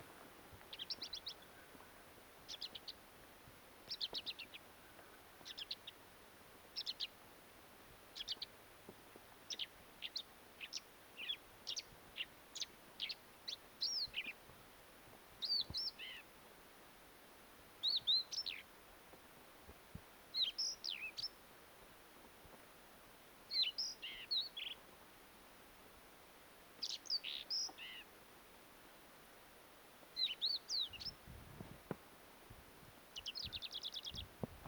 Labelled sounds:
Greater Short-toed Lark (Calandrella brachydactyla)
- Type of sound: song
- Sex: male
- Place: Hassilabied, Errachidia Province, Drâa-Tafilalet, Morocco
- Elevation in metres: 750
- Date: 2022-02-26 09:00